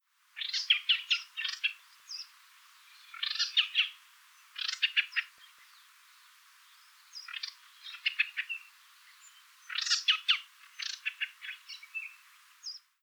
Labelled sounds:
Chestnut-vented Warbler (Curruca subcoerulea)
- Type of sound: call
- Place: Lichtenburg, Ngaka Modiri Molema, North West, South Africa
- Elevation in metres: 1500
- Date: 2019-07-13 06:30